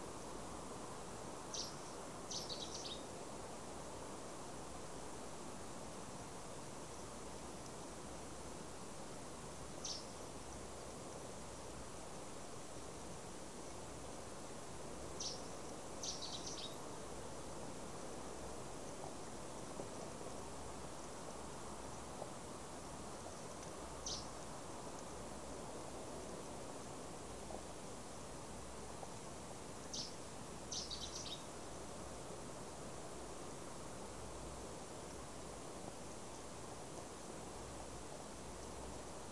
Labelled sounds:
Cetti's Warbler (Cettia cetti)
- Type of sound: song